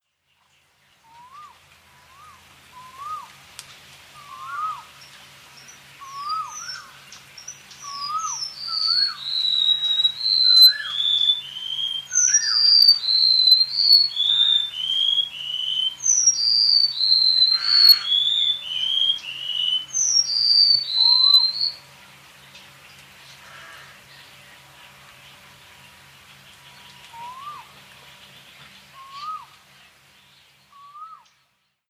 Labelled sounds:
Golden-bellied Gerygone (Gerygone sulphurea)
- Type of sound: song
- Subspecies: sulphurea
- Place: Laem Phak Bia, Phetchaburi, Thailand
- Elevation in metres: 10
- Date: 2018-11-20 08:00